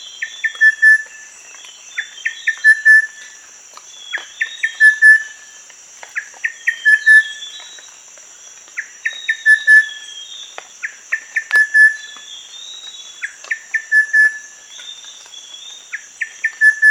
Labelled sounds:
Rufous-winged Illadopsis (Illadopsis rufescens)
- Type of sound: song